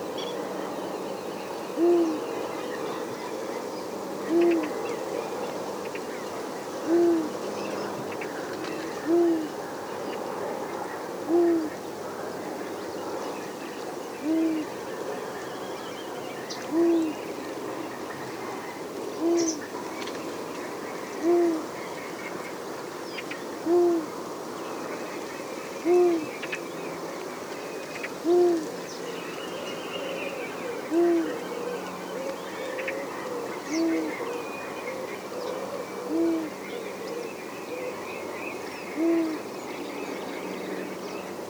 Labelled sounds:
Long-eared Owl (Asio otus)
- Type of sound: song